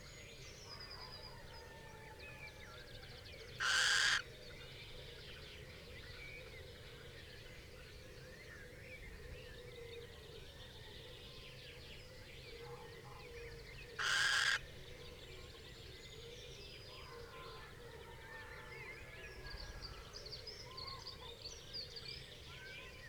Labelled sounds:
Little Owl (Athene noctua)
- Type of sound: call